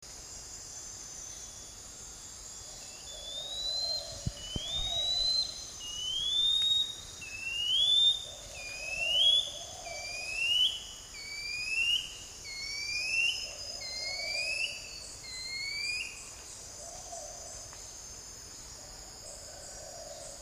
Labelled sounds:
Long-tailed Woodcreeper (Deconychura longicauda)
- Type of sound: song
- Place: camp Aya, Trinité Nature Reserve, French Guiana
- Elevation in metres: 150
- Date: 2007-10-21 06:50